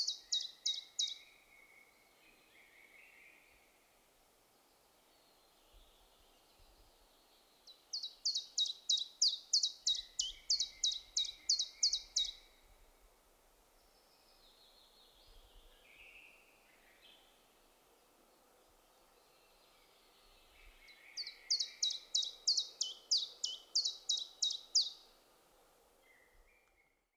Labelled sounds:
Common Chiffchaff (Phylloscopus collybita)
- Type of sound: song